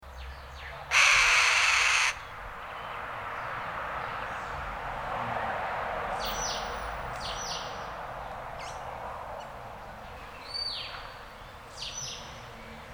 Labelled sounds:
Harris's Hawk (Parabuteo unicinctus)
- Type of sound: alarm call
- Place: Lima, San Isidro, Lima, Peru
- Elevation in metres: 80
- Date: 2014-09-21 11:30
- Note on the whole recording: Shortened intervals. Reduced background noice